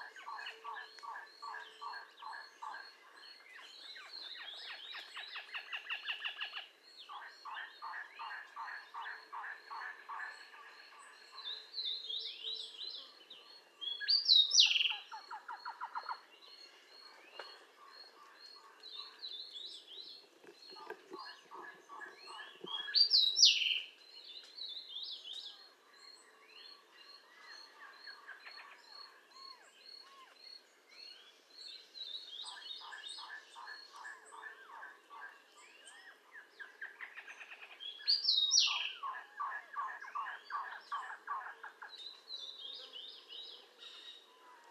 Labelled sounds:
Citreoline Trogon (Trogon citreolus)
- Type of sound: call, song, whisper calls
- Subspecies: citreolus
- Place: Tecuitata (pueblo), Nayarit, Mexico
- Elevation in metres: 500
- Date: 2019-04-27 07:34